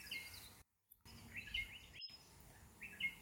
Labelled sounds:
Striated Pardalote (Pardalotus striatus)
- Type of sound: call
- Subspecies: substriatus
- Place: Yanchep, City of Wanneroo, Western Australia, Australia
- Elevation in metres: 40
- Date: 2020-08-23 12:00
- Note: Recording not modified significantly, apart from some background noise reduction. Clear weather and sunny, very minimal cloud weather. Bird high up in trees, not seen but familiar with the call